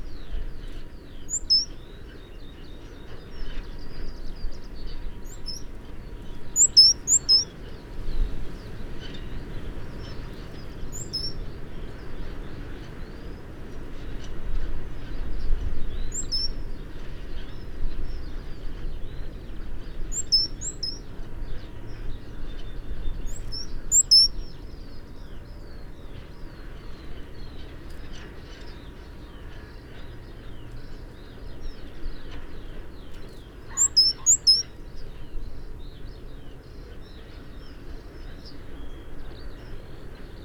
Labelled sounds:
Great Tit (Parus major)
- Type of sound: call